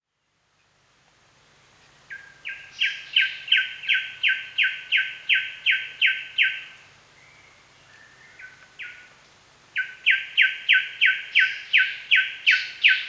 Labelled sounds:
Pin-striped Tit-Babbler (Mixornis gularis)
- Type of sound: call, song
- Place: Khlong Suan, Khlong Saeng Wildlife Sanctuary, Suratthani Province, Thailand
- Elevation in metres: 110
- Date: 2016-04-22 07:15
- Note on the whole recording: song ends and calls begin around 1:46